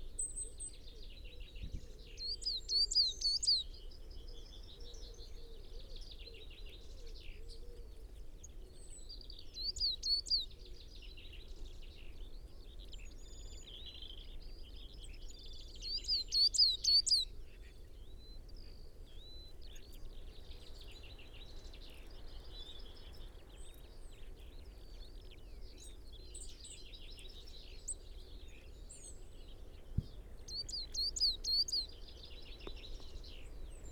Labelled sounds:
Coal Tit (Periparus ater)
- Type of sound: song